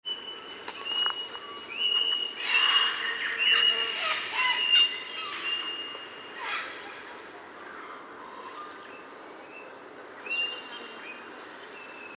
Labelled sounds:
Australian King Parrot (Alisterus scapularis)
- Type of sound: call
- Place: Sherbrooke Forest, Belgrave, Victoria, Australia
- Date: 2012-01-01 09:17